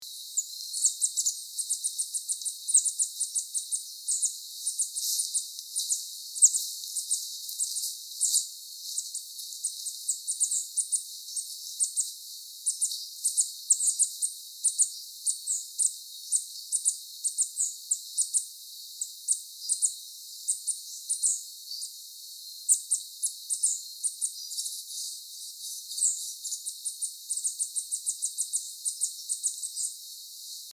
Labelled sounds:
Spotted Tanager (Ixothraupis punctata)
- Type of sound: call
- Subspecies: zamorae
- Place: Cascada de San Rafael, Napo, Ecuador
- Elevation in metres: 1200
- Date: 2008-01-10 07:10
- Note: calls from a few individuals in a monotypic flock